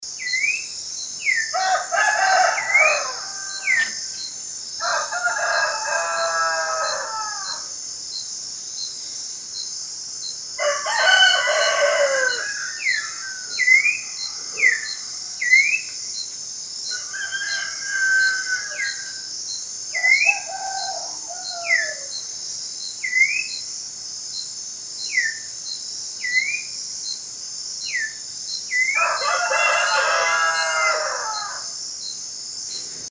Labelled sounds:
Orange-backed Troupial (Icterus croconotus)
- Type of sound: song
- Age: adult
- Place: Normandia, State of Roraima, Brazil
- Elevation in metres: 320
- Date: 2021-10-11 05:30